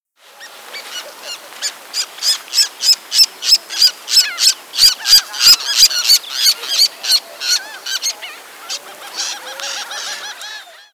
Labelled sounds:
Yellow-billed Tern (Sternula superciliaris)
- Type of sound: flight call
- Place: Pointe Liberté, Macouria, French Guiana
- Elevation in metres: 10
- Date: 2020-07-25 17:30
- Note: 3 birds badly seen (against the light). ID uncertain, confusion possible between angry yellow-billed terns (sternula superciliaris) and little terns ???